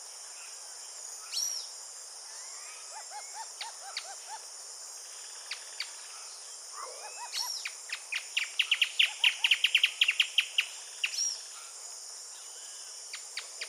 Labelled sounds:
Band-tailed Hornero (Furnarius figulus)
- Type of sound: song